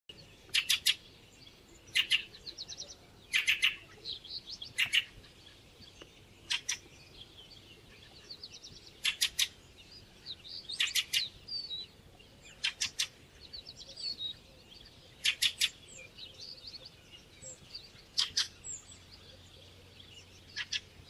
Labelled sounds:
Fieldfare (Turdus pilaris)
- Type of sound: call
- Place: Brandenburg (near Storkow (Mark)), Brandenburg, Germany
- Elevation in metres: 30
- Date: 2017-03-25 07:10